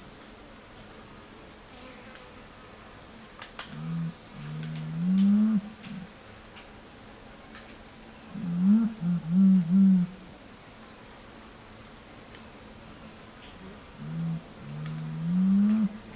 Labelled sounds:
Crestless Curassow (Mitu tomentosum)
- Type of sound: song